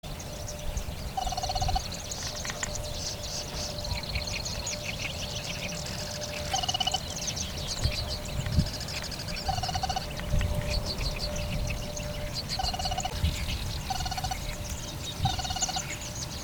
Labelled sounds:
Band-bellied Crake (Zapornia paykullii)
- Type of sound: song
- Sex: male
- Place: Sibirtsevo, Chernigovskiy rayon, Primorskiy kray, Russian Federation
- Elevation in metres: 70
- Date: 2015-05-25 06:30